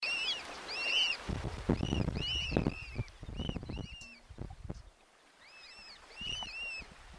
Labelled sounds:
American Oystercatcher (Haematopus palliatus)
- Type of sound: flight call
- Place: Delta del Estero Real, Nicaragua
- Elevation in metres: 0
- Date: 2016-09-04 14:00